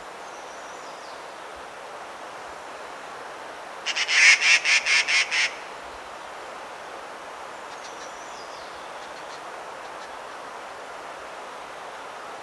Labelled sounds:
Grey Treepie (Dendrocitta formosae)
- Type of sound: call